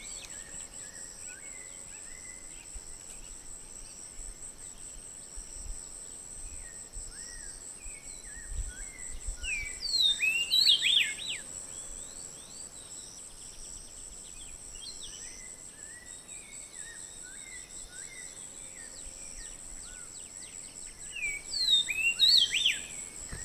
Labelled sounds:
Spot-breasted Wren (Pheugopedius maculipectus)
- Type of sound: song